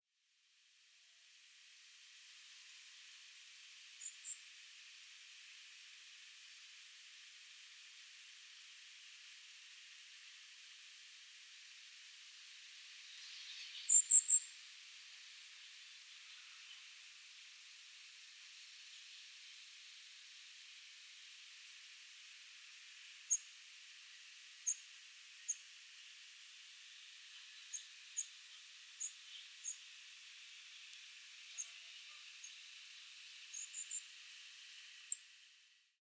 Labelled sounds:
Common Firecrest (Regulus ignicapilla)
- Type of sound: nocturnal flight call
- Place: Bardanac (near Pessac), Gironde, Nouvelle-Aquitaine, France
- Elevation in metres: 30
- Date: 2021-09-24 00:30